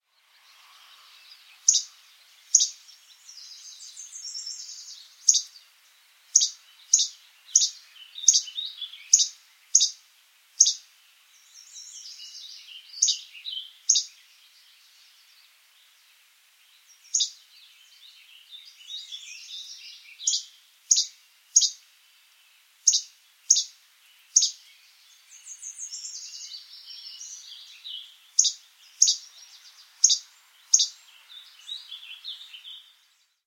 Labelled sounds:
Least Flycatcher (Empidonax minimus)
- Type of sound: song
- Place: Logan, Cache County, Utah, United States
- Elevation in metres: 1400
- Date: 2013-06-08 16:56
- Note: Vagrant, first county record and ninth state record. eBird checklist